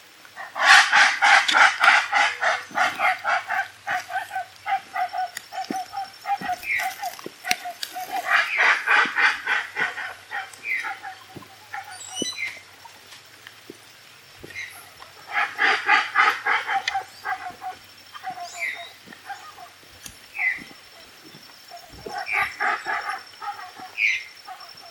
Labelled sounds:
White-crested Guan (Penelope pileata)
- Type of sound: alarm call, song
- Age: adult
- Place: Cidelândia, Reserva da Suzano, Maranhão: BR, Brazil
- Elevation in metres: 320
- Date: 2022-12-03 8:29
- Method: in the hand